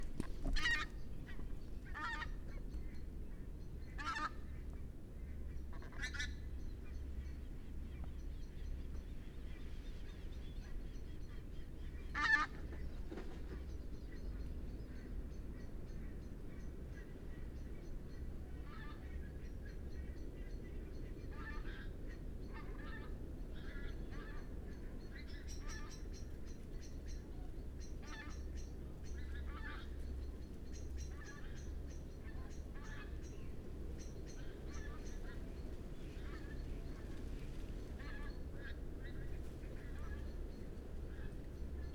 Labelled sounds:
Pink-footed Goose (Anser brachyrhynchus)
- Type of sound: call, flight call
- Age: adult
- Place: Caerlaverock WWT, Dumfriesshire, Scotland, United Kingdom
- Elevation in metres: 10
- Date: 2022-02-01 07:14
- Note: Pink-footed goose call ... dpa 4060s in parabolic to MixPre3 ... not edited ... background noise